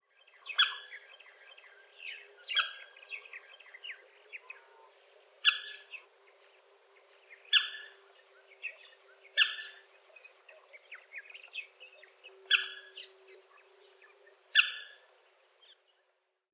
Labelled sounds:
Black Sparrowhawk (Accipiter melanoleucus)
- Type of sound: call
- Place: City of Matlosana (near Klerksdorp), Southern DC, North West, South Africa
- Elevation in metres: 1400
- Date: 2021-07-18 07:00
- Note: Bird was calling from large stand of poplar trees